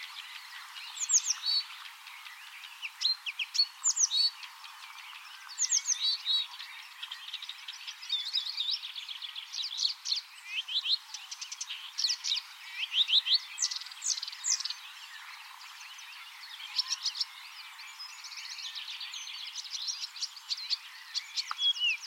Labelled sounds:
Blyth's Reed Warbler (Acrocephalus dumetorum)
- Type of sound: song
- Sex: male
- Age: adult
- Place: Kijkhuis (near Kekerdom), Ubbergen, Gelderland, Netherlands
- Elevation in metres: 10
- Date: 2020-05-27 11:38